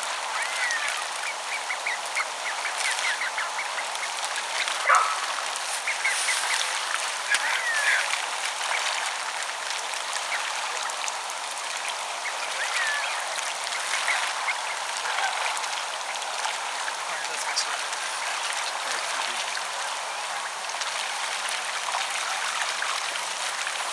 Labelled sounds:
Redhead (Aythya americana)
- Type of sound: call